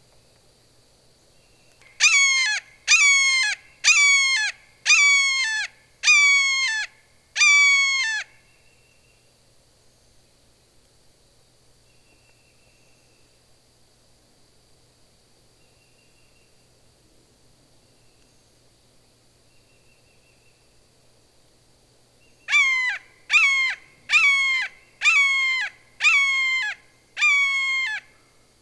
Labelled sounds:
Red-shouldered Hawk (Buteo lineatus)
- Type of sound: call